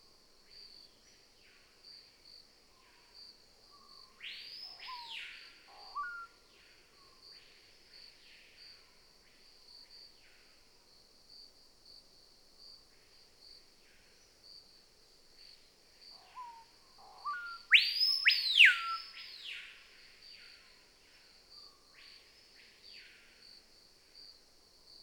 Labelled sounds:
Screaming Piha (Lipaugus vociferans)
- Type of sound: song